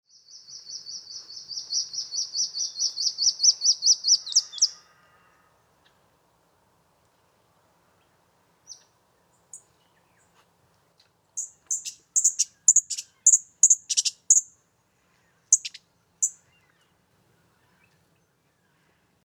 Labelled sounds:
Tasmanian Scrubwren (Sericornis humilis)
- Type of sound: call
- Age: adult
- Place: Bakers Beach, Tasmania, Australia
- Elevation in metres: 10
- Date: 2020-06-29 09:30
- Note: Unseen bird singing and then coming too close and overshooting the levels